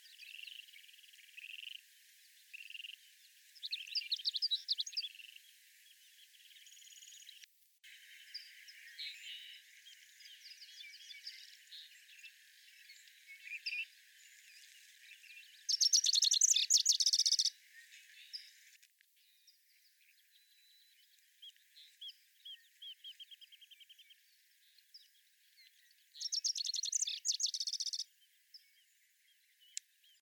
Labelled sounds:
Rufous-crowned Sparrow (Aimophila ruficeps)
- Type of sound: song